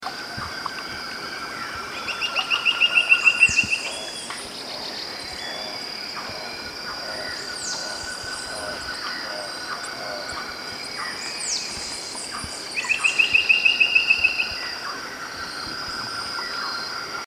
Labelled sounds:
Point-tailed Palmcreeper (Berlepschia rikeri)
- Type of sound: call
- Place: Novo Progresso, State of Pará, Brazil
- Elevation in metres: 280
- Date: 2019-06-18 07:00